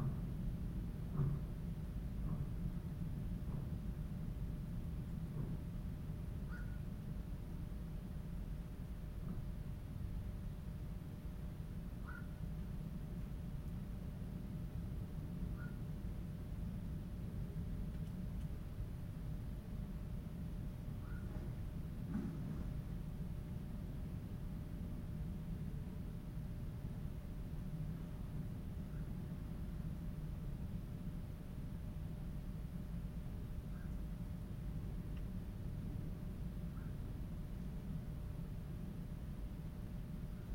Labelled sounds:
Black-crowned Night Heron (Nycticorax nycticorax)
- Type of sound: nocturnal flight call